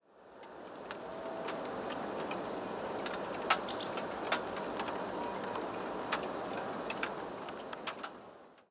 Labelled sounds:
Common House Martin (Delichon urbicum)
- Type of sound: nocturnal flight call
- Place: Tarnos, Landes, Nouvelle-Aquitaine, France
- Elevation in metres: 40
- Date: 2021-04-26 03:03
- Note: Not sure 100% filters used : amplify, high pass, fade in, fade out